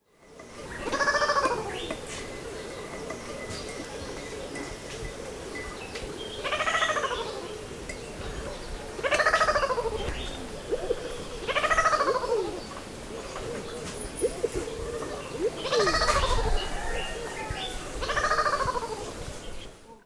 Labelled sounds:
Mourning Collared Dove (Streptopelia decipiens)
- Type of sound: song
- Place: Bintang, Foni Bintang Karenal, West Coast Region, Gambia
- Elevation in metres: 10
- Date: 2014-02-06 07:00